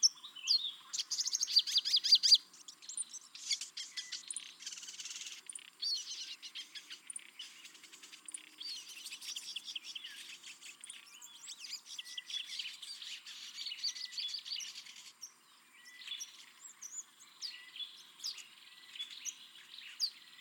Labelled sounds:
Olive-backed Sunbird (Cinnyris jugularis)
- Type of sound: call